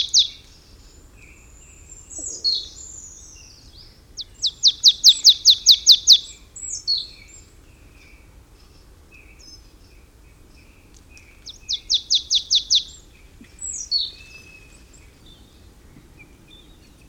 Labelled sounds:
Marsh Tit (Poecile palustris)
- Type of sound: song